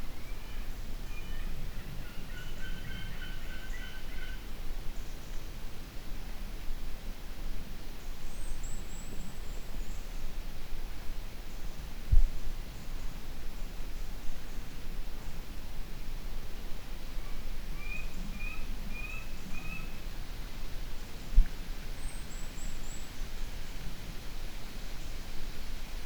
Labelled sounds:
White-tailed Eagle (Haliaeetus albicilla)
- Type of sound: call